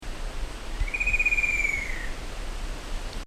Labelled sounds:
Yellow-billed Kingfisher (Syma torotoro)
- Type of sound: song
- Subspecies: flavirostris
- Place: Iron Range National Park, QLD, Australia
- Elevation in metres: 100